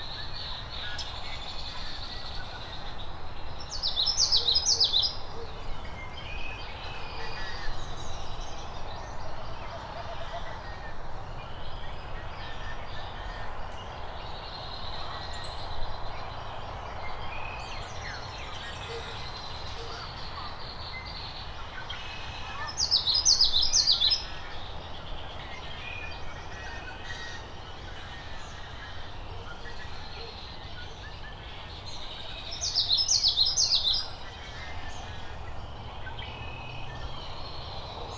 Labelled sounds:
Common Yellowthroat (Geothlypis trichas)
- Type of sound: song